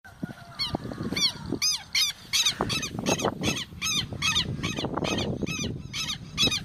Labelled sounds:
Southern Lapwing (Vanellus chilensis)
- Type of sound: alarm call, flight call
- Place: Torres, Rio Grande do Sul, Brazil
- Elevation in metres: 0
- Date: 2018-02-15 12:30
- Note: This recording was taken in late summer of 2018, Torres, RS, and is a typical agressive call, usually emited in situation of distress or in the middle of a agressive encouter with another birds, dogs or even humans